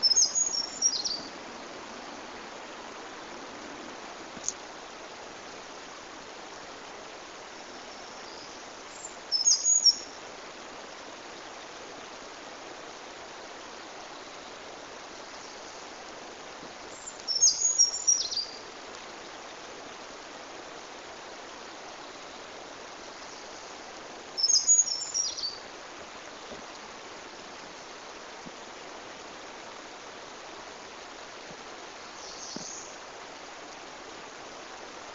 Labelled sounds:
Brown Creeper (Certhia americana)
- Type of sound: song